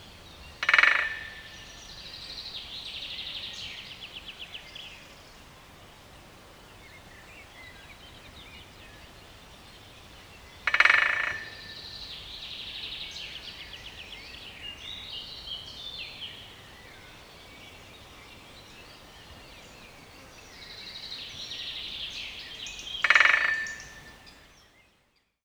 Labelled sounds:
Great Spotted Woodpecker (Dendrocopos major)
- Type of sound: drumming